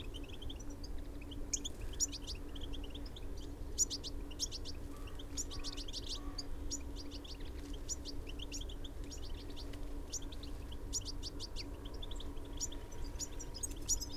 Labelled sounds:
European Goldfinch (Carduelis carduelis)
- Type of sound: call, flight call
- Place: Ryedale District (near Weaverthorpe), North Yorkshire, England, United Kingdom
- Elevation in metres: 120
- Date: 2017-09-06 08:07